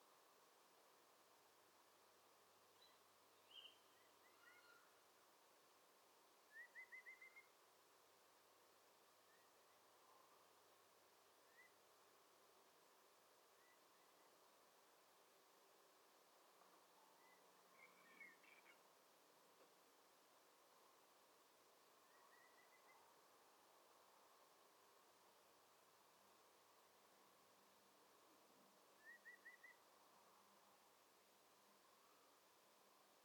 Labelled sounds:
Eurasian Whimbrel (Numenius phaeopus)
- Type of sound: nocturnal flight call